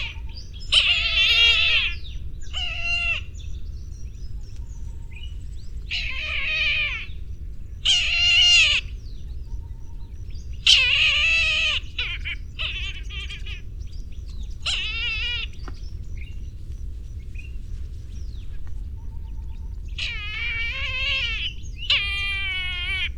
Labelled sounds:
Brahminy Kite (Haliastur indus)
- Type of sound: flight call